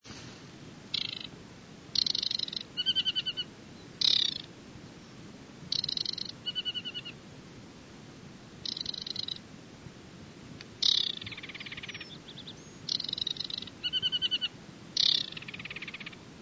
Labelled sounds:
Aquatic Warbler (Acrocephalus paludicola)
- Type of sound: song
- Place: Goniadz, Poland
- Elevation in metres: 105
- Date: 1988-06-28
- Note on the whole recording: Individual 3. Ref. tape A 273-289, 291-301, -303, -328